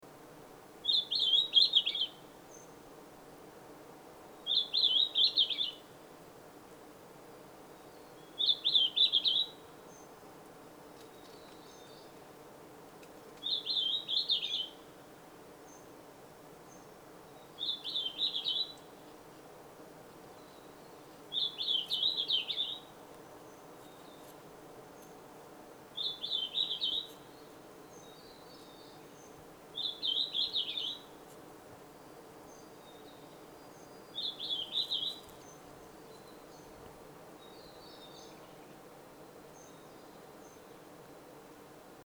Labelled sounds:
White-browed Bush Robin (Tarsiger indicus)
- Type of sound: song
- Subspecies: formosanus
- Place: Alishan Township, Chiayi County, Taiwan
- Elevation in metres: 2800
- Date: 2013-06-06 11:49